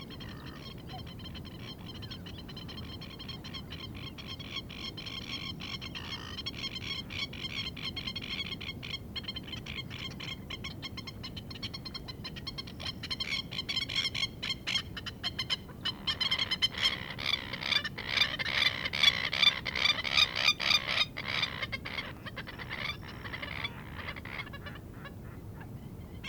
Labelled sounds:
Masked Lapwing (Vanellus miles)